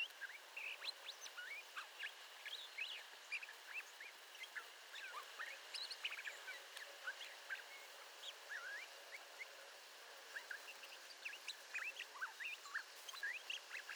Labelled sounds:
Curve-billed Thrasher (Toxostoma curvirostre)
- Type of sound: whisper song